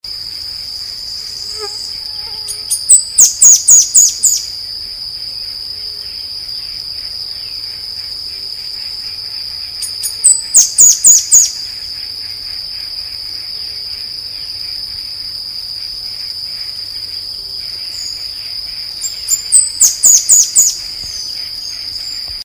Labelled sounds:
Saffron-billed Sparrow (Arremon flavirostris)
- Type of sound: song
- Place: Parque Nacional Chaco, Chaco, Argentina
- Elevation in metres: 80
- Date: 2016-11-15 08:30
- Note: In dense underbrush of wet Chaco gallery forest about 5m away. Amplified with Audacity